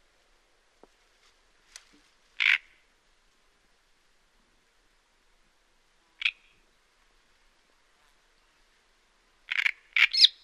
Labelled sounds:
Great Reed Warbler (Acrocephalus arundinaceus)
- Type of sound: song